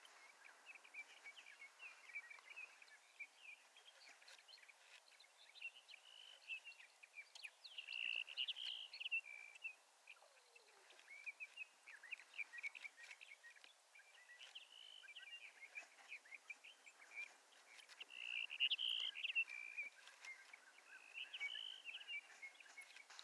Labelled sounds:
Sagebrush Sparrow (Artemisiospiza nevadensis)
- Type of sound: song